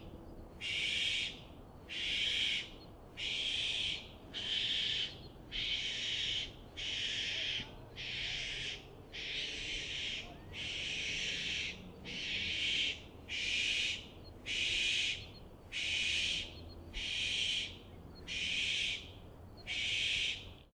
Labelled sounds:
Australian Masked Owl (Tyto novaehollandiae)